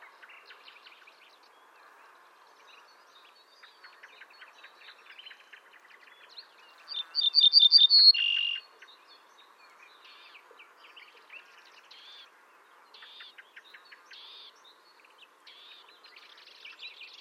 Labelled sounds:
Ortolan Bunting (Emberiza hortulana)
- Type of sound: song